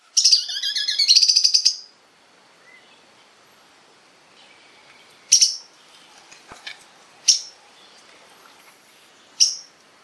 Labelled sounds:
Rufous-breasted Leaftosser (Sclerurus scansor)
- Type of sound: song
- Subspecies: cearensis
- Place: Araripe, Ceara, Brazil
- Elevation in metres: 800
- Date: 2019-01-06 8:49